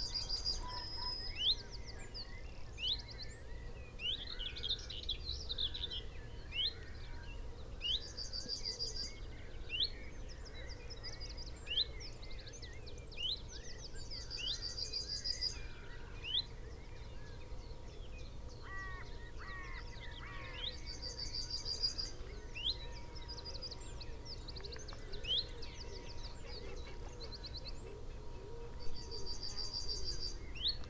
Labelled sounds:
Common Chiffchaff (Phylloscopus collybita)